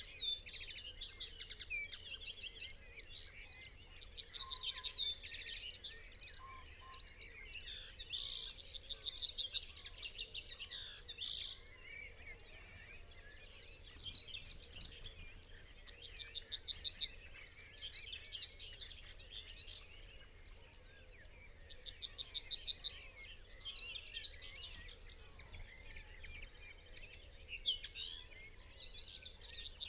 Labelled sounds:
Yellowhammer (Emberiza citrinella)
- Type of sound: song